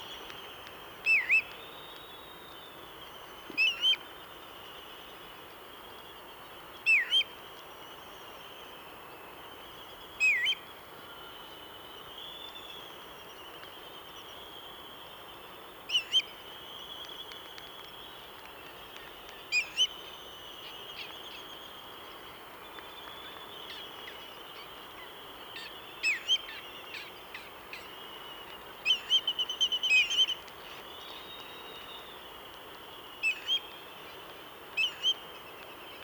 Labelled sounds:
Bristle-thighed Curlew (Numenius tahitiensis)
- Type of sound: call
- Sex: male
- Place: Sand Island, Midway Atoll, United States
- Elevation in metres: 10
- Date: 1997-12-27
- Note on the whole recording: Bristle-thighed curlew sound scape ... not filtered ... parabolic ... two step contact call can be heard amongst the laysans